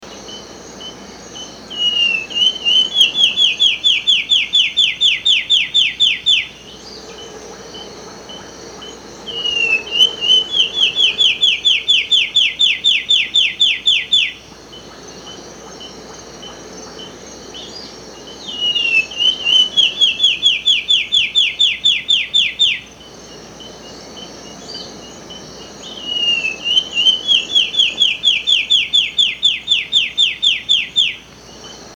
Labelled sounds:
Riverbank Warbler (Myiothlypis rivularis)
- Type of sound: song
- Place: Registro, SP, Brazil
- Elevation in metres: 30
- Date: 2006-09-27